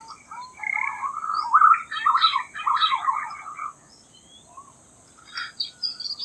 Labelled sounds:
Pink-necked Green Pigeon (Treron vernans)
- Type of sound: song
- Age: adult
- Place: Ko Kret (near Tambon Ko Kret), Amphoe Pak Kret, Chang Wat Nonthaburi, Thailand
- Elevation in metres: 0
- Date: 2023-12-08 08:31